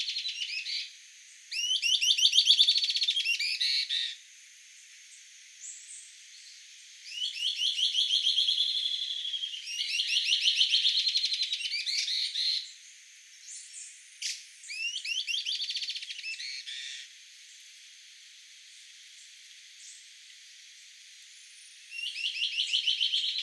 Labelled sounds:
Bicolored Antbird (Gymnopithys bicolor)
- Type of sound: song